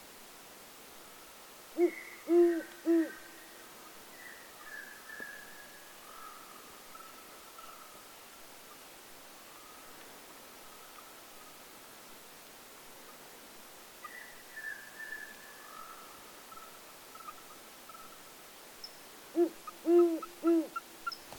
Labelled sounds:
Great Horned Owl (Bubo virginianus)
- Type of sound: song
- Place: Pifo, Distrito Metropolitano de Quito, Pichincha, Ecuador
- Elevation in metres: 4100
- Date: 2019-11-01 00:00